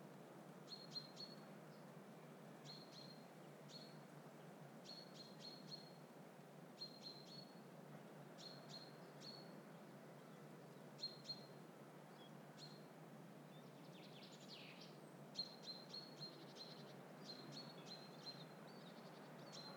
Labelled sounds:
Common Chaffinch (Fringilla coelebs)
- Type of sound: call